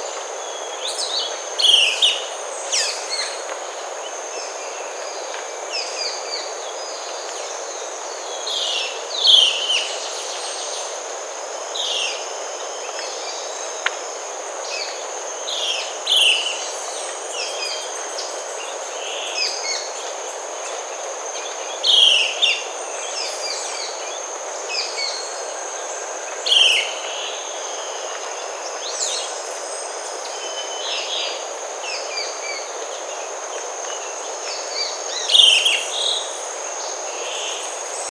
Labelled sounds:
Spotted Woodcreeper (Xiphorhynchus erythropygius)
- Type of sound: call